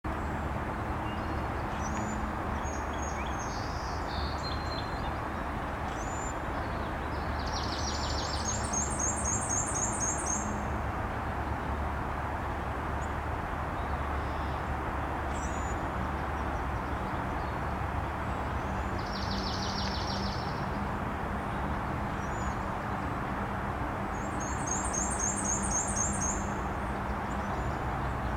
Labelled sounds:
Black-and-white Warbler (Mniotilta varia)
- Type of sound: song
- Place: Wildcat Falls Conservation Area, Merrimack, New Hampshire, United States
- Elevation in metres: 60
- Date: 2018-05-03 17:30
- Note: Multiple individuals singing and foraging in a swampy area